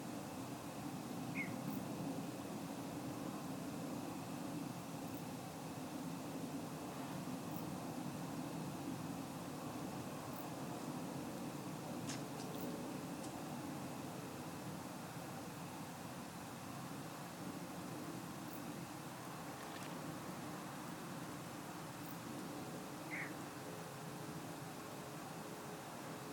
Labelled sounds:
Little Bittern (Ixobrychus minutus)
- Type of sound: nocturnal flight call
- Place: Saint-Avertin, Indre-et-Loire, Centre-Val de Loire, France
- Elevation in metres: 80
- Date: 2021-09-07 00:31